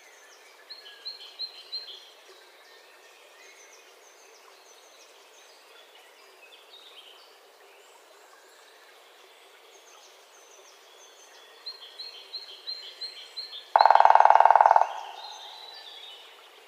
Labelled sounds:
Grey-headed Woodpecker (Picus canus)